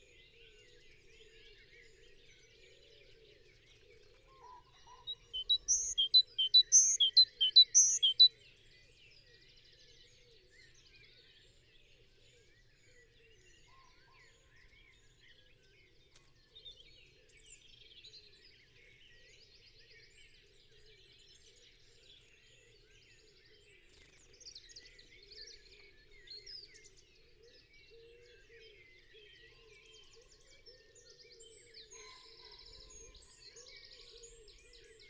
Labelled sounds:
Great Tit (Parus major)
- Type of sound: call